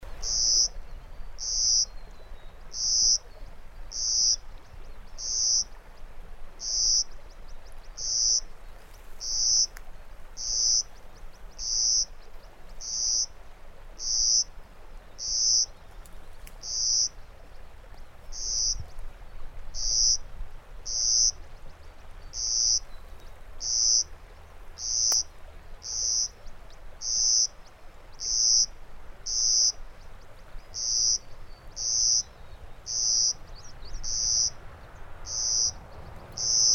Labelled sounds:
Baikal Bush Warbler (Locustella davidi)
- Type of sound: song
- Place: Guancen Mountains in Wuzhai, Xinzhou Shi, Shanxi Sheng, China
- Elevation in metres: 2300
- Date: 2022-06-16 19:00